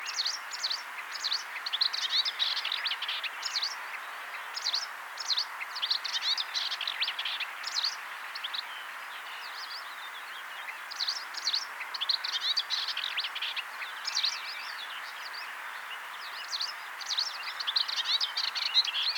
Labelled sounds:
Melodious Warbler (Hippolais polyglotta)
- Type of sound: song
- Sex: male
- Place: Mainz-Bingen (near Ingelheim am Rhein), Rheinland-Pfalz, Germany
- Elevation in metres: 100
- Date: 2017-06-06 06:30
- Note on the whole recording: male song of a bird perched c. 30 m away, includes imitations of Common Whitethroat call and song and other species